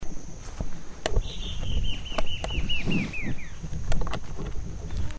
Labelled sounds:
Narrow-billed Woodcreeper (Lepidocolaptes angustirostris)
- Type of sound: song
- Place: Estancia Rincon del Socorro, Pellegrini (Ibera), Corrientes, Argentina
- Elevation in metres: 50
- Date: 2012-01-12